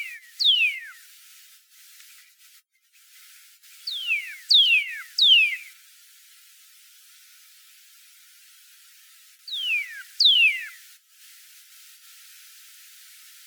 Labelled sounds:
Pyrrhuloxia (Cardinalis sinuatus)
- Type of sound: song